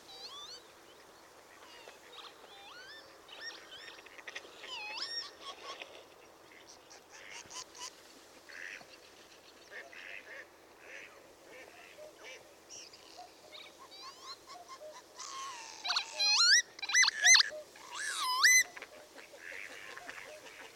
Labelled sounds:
Northern Lapwing (Vanellus vanellus)
- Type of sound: song